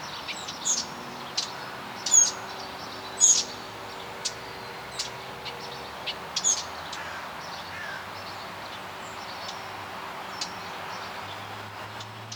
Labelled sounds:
Eurasian Blackcap (Sylvia atricapilla)
- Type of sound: begging call